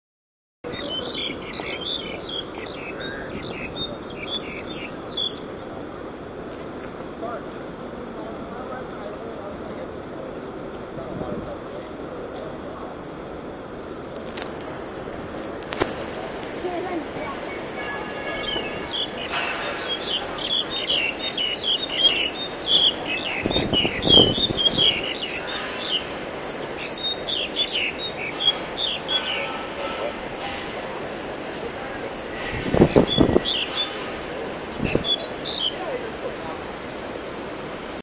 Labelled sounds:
Black-collared Starling (Gracupica nigricollis)
- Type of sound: call
- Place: Mandarin Oriental; Connaught Road Central (near Hong Kong), Central And Western District, Hong Kong Island, China
- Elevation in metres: 40
- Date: 2014-10-06 16:51
- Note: White & black birds (x2)